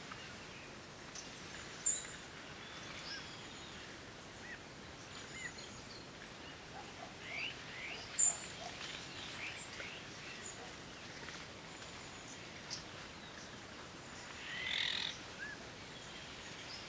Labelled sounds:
Iberian Magpie (Cyanopica cooki)